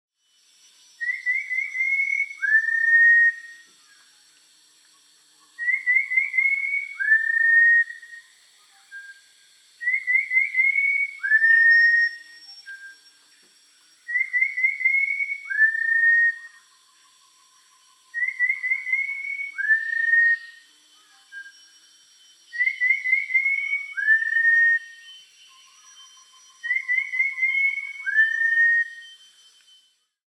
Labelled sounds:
Large Wren-Babbler (Turdinus macrodactylus)
- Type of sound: song
- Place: Yong trail. Taman Negara, Pahang, Malaysia
- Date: 2014-05-31 10:00